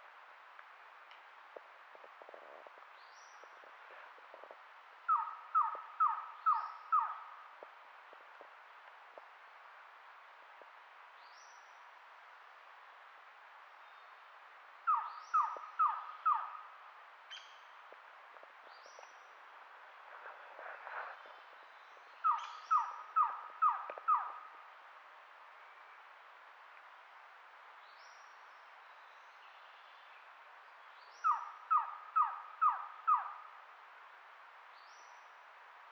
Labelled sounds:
Mountain Trogon (Trogon mexicanus)
- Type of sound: song